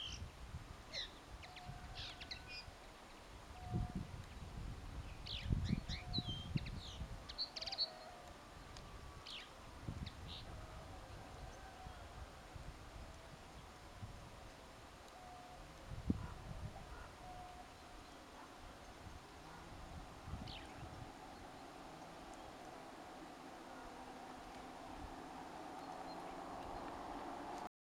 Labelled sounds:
Common Linnet (Linaria cannabina)
- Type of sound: song